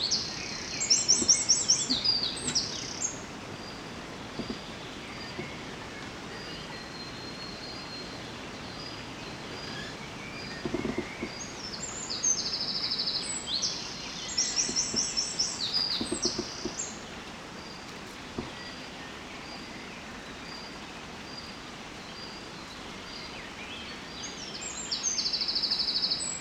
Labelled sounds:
Eurasian Wren (Troglodytes troglodytes)
- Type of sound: song